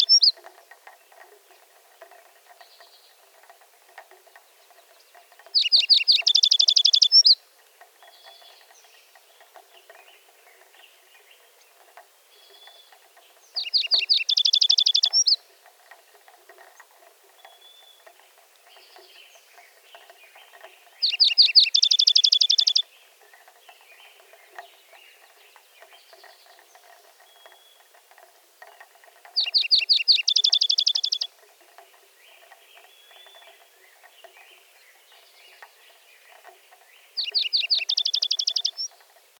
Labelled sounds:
Yellow-eyed Junco (Junco phaeonotus)
- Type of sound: song